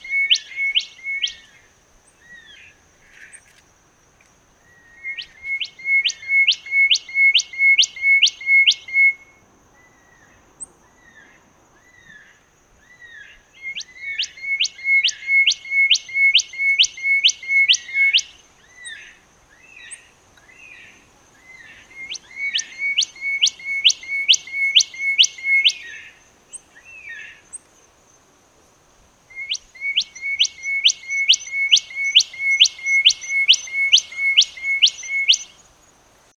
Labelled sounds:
Spotted Quail-thrush (Cinclosoma punctatum)